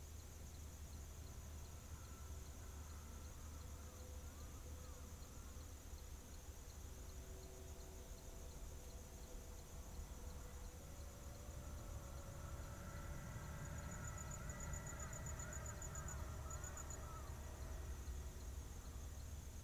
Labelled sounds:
Giant Snipe (Gallinago undulata)